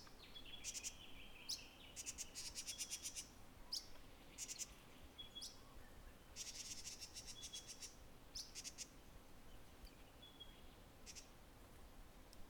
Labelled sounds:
Rockwarbler (Origma solitaria)
- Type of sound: call